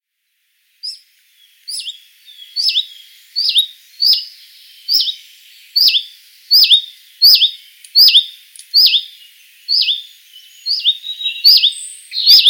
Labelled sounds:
Common Chiffchaff (Phylloscopus collybita)
- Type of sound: `sweeo` or `pia`-calls, call
- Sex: male
- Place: Friedrichshafen Seewald, Bodenseekreis, Baden-Wurttemberg, Germany
- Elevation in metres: 420
- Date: 2017-06-11 11:30
- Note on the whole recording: Excited sweeo / swee / pia -calls from a singing male in the breeding area after stimulation with playback